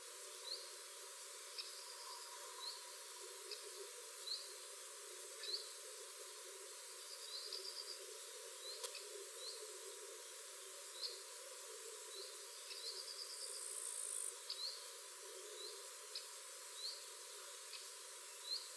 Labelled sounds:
Common Chiffchaff (Phylloscopus collybita)
- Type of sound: call
- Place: Bobingen / Schwettinger -in Bayern, Germany
- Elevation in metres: 516
- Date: 2018-07-18